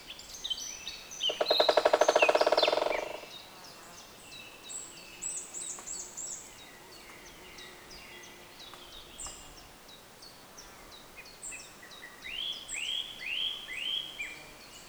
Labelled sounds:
White-backed Woodpecker (Dendrocopos leucotos)
- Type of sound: drumming
- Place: Szokolya, Vác District, Pest County, Hungary
- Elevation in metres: 700
- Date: 2011-06-13 12:00